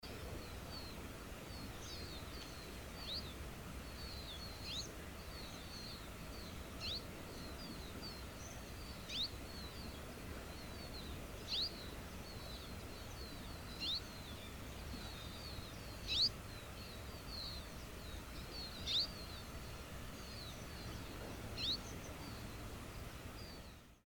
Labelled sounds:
Common Rosefinch (Carpodacus erythrinus)
- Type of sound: flight call, nocturnal flight call
- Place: Helsinki, Santahamina, Finland
- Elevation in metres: 10
- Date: 2022-08-19 06:03